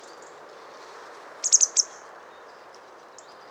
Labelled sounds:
Grey Wagtail (Motacilla cinerea)
- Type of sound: call, flight call
- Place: Herblay, Val-d'Oise, Île-de-France, France
- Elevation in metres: 20
- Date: 2020-11-28 08:00